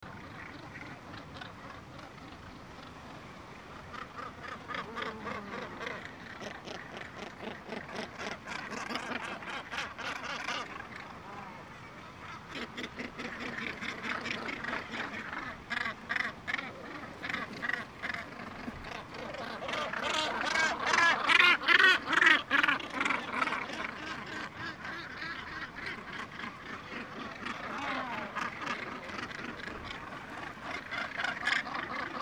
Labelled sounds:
Northern Gannet (Morus bassanus)
- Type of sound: call
- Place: Kerry, Kerry, Ireland
- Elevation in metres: 100
- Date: 1999-05-22 11:30
- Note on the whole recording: Parades